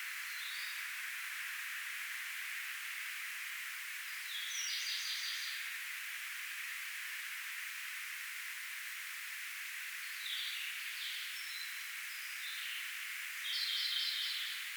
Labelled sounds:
Siberian Blue Robin (Larvivora cyane)
- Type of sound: song